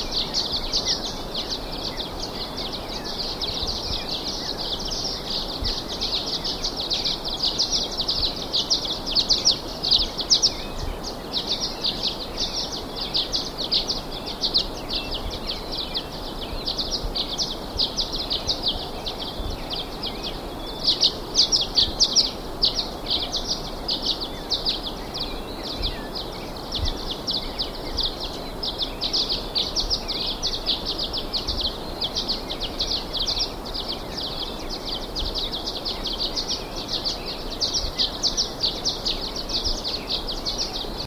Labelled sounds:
Violet-green Swallow (Tachycineta thalassina)
- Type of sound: dawn song